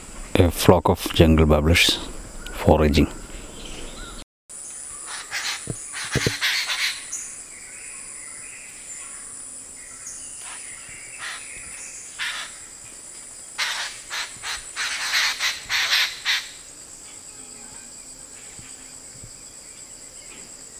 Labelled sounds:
Jungle Babbler (Argya striata)
- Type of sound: call
- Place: Porora, India
- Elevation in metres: 50
- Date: 2023-04-26 18:25
- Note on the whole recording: Foraging